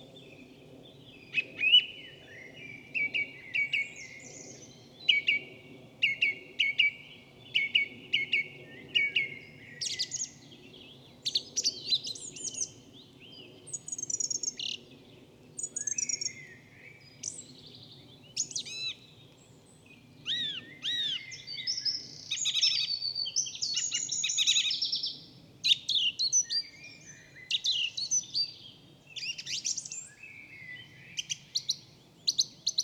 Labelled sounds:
Song Thrush (Turdus philomelos)
- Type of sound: song